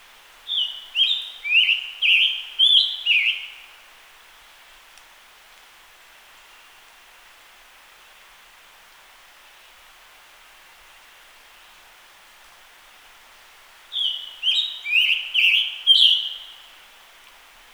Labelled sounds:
Scarlet Tanager (Piranga olivacea)
- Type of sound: song
- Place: Hillsborough, Orange County, North Carolina, United States
- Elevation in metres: 180
- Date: 2023-04-23 12:30